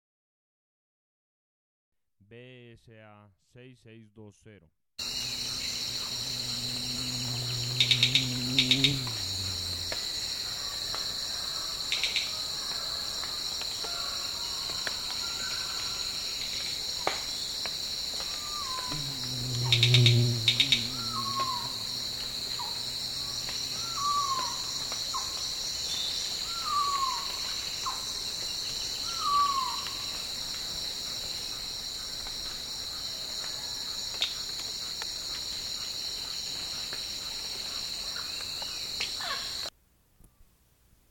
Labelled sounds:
Pavonine Quetzal (Pharomachrus pavoninus)